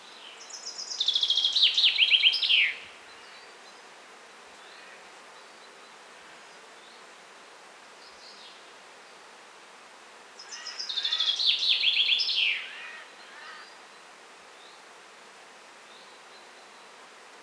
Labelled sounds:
Common Chaffinch (Fringilla coelebs)
- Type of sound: song